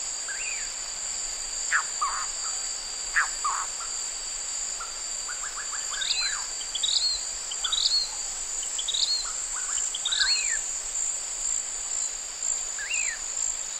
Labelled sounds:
Pauraque (Nyctidromus albicollis)